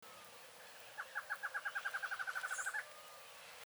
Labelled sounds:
Acre Antshrike (Thamnophilus divisorius)
- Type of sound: song
- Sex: male
- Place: Parque Nacional da Serra do Divisor, State of Acre, Brazil
- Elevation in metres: 340
- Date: 2021-10-03 17:00